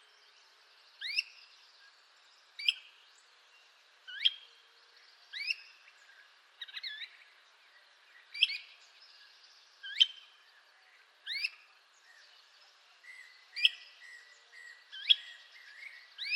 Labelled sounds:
Nutting's Flycatcher (Myiarchus nuttingi)
- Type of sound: dawn song